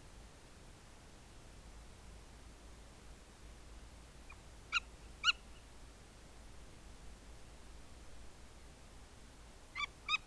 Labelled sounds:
Tawny Owl (Strix aluco)
- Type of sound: alarm call